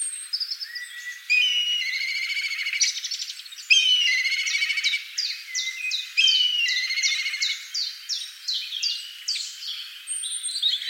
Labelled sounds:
Black Kite (Milvus migrans)
- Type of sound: call
- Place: Köniz, Bern, Bern, Switzerland
- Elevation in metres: 550
- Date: 2016-03-29 10:45
- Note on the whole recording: same bird as XC309400